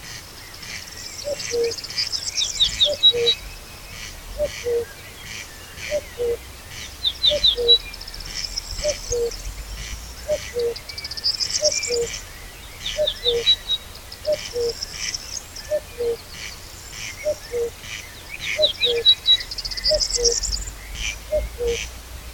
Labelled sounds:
Common Cuckoo (Cuculus canorus)
- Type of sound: song